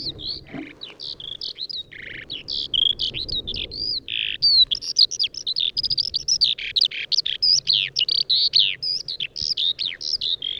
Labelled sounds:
Eurasian Skylark (Alauda arvensis)
- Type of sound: flight call, song
- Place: Dourmidou, France
- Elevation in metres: 1700
- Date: 2024-04-06 08:00